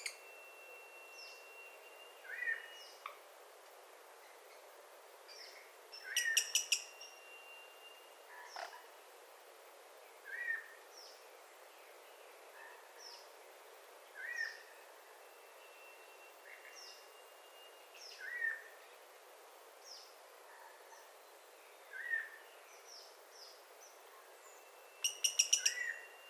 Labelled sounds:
Brown-breasted Bamboo Tyrant (Hemitriccus obsoletus)